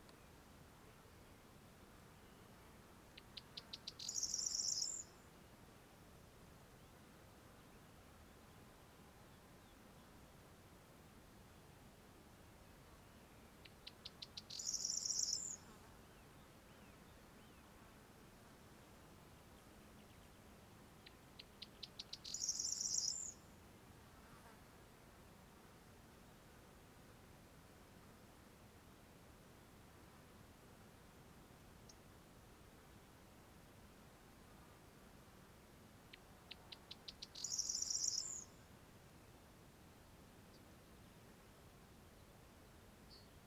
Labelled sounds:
Corn Bunting (Emberiza calandra)
- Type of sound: song